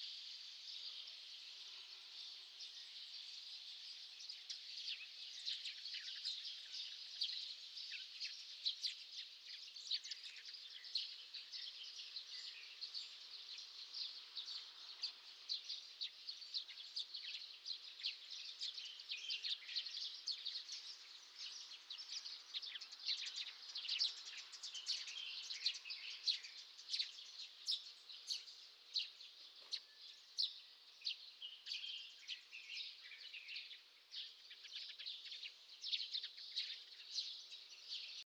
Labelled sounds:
Eurasian Tree Sparrow (Passer montanus)
- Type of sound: call